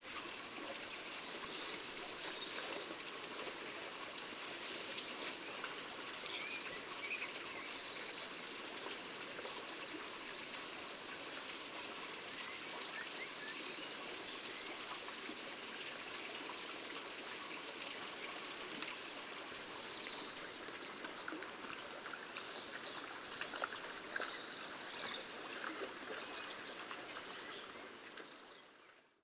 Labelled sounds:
Short-toed Treecreeper (Certhia brachydactyla)
- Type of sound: song
- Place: PN de Monfrague, Extremadura, Spain
- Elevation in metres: 280
- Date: 2013-04-03 17:31